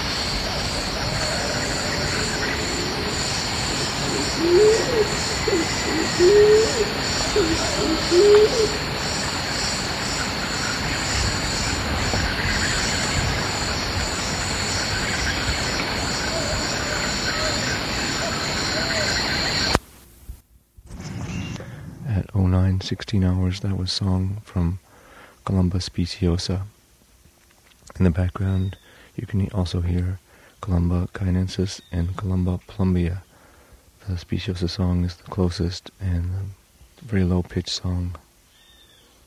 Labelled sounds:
Scaled Pigeon (Patagioenas speciosa)
- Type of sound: song